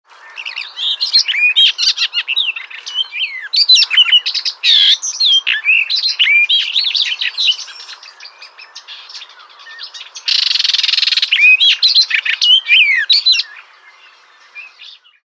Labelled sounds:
Barred Warbler (Curruca nisoria)
- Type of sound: call, song
- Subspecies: nisoria
- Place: Gmina Wschowa (near Wschowa), wschowski, Lubuskie, Poland
- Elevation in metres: 100
- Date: 2021-05-23 21:00